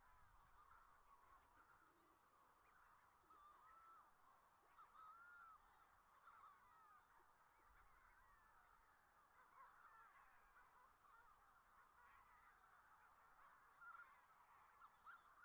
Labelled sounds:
Manx Shearwater (Puffinus puffinus)
- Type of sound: call